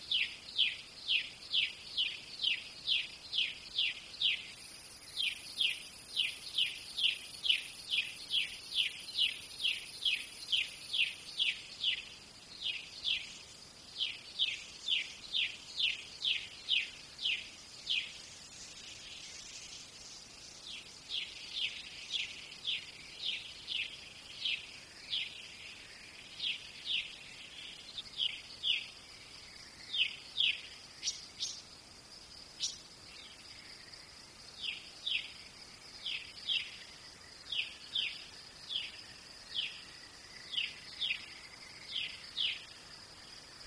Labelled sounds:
Temminck's Babbler (Pellorneum pyrrogenys)
- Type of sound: call, song
- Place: Rafflesia Information Centre, Crocker Range, Sabah, Borneo, Malaysia
- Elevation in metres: 1400
- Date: 2015-04-06 09:00